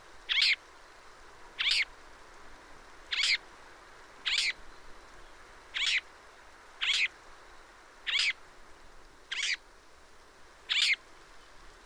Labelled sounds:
Lesser Grey Shrike (Lanius minor)
- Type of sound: song and call